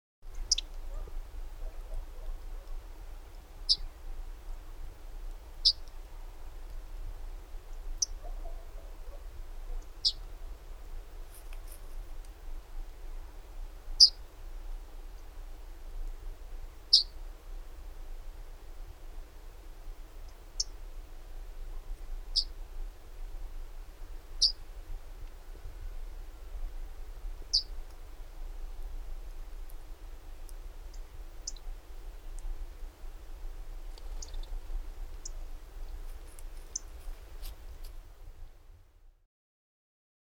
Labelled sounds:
Yellowhammer (Emberiza citrinella)
- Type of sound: call, flight call
- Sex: male
- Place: Gmina Wieczfnia Kościelna, Mława County, Masovian Voivodeship, Poland
- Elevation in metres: 130
- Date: 2018-10-21 10:30